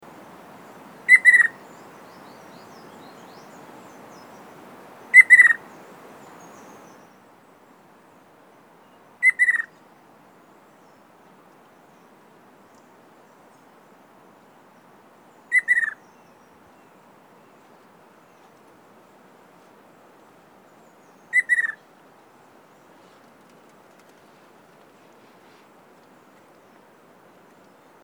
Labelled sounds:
Chami Antpitta (Grallaria alvarezi)
- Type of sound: song
- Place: La Eme, Urrao, Antioquia, Colombia
- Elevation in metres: 2700
- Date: 2014-03-07 09:00